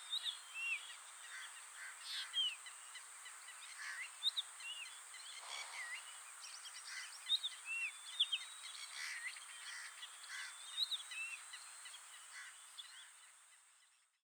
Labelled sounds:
Black Drongo (Dicrurus macrocercus)